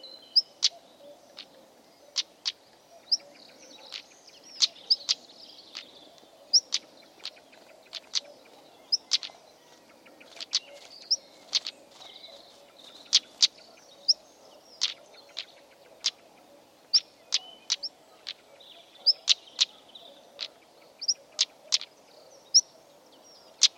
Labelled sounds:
European Stonechat (Saxicola rubicola)
- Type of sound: call